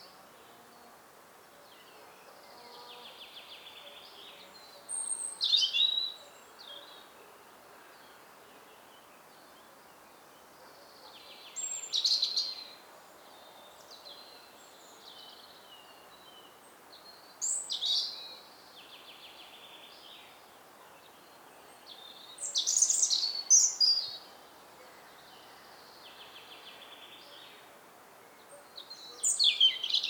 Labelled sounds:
European Robin (Erithacus rubecula)
- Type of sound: song